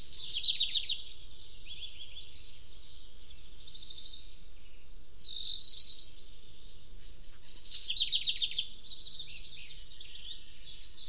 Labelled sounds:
Black Redstart (Phoenicurus ochruros)
- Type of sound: song